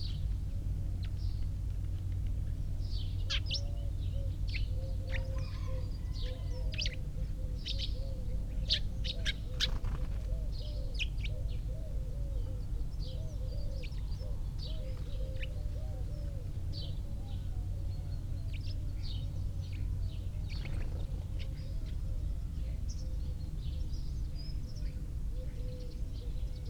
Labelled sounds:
Eurasian Tree Sparrow (Passer montanus)
- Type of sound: call